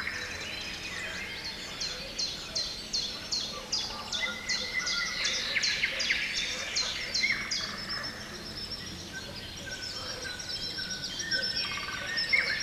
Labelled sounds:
Common Chiffchaff (Phylloscopus collybita)
- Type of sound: song